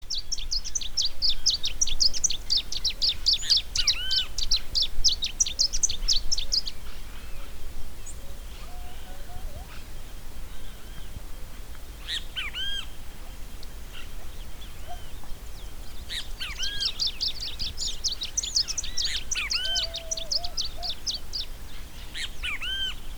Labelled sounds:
Long-tailed Reed Finch (Donacospiza albifrons)
- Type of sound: song
- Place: Reserva Biológica do Mato Grande - Arroio Grande, Rio Grande do Sul, Brazil
- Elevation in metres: 10
- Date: 2009-01-05 00:00